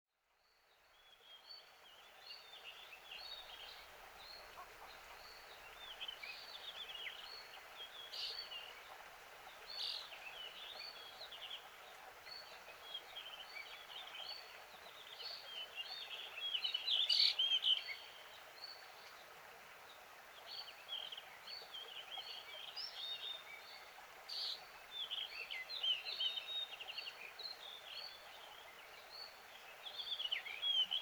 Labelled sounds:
Blue Rock Thrush (Monticola solitarius)
- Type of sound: begging call, call, song
- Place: Córdoba, Córdoba, Andalucía, Spain
- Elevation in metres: 170
- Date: 2019-05-30